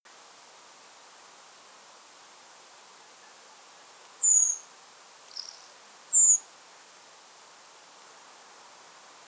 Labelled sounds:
Mistle Thrush (Turdus viscivorus)
- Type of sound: flight call, nocturnal flight call
- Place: Arnhem, Arnhem, Gelderland, Netherlands
- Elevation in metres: 10
- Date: 2019-10-23 22:27